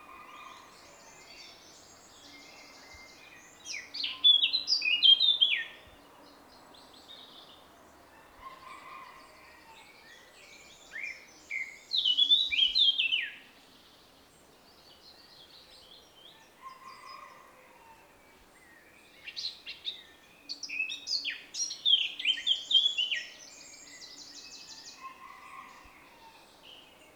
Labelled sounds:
Eurasian Blackcap (Sylvia atricapilla)
- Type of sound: song